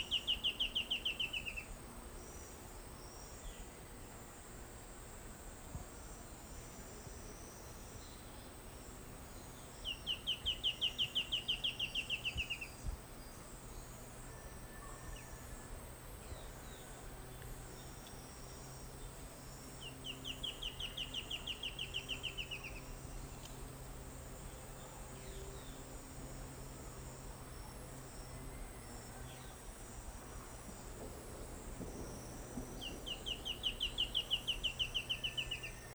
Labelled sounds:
Moustached Antwren (Myrmotherula ignota)